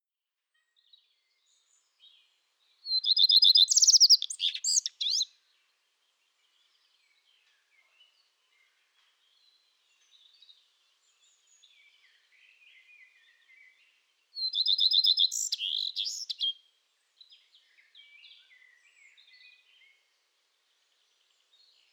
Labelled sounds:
Common Redstart (Phoenicurus phoenicurus)
- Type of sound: song
- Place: De Koog, Texel, North Holland, Netherlands
- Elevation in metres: 10
- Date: 2021-05-30 9:04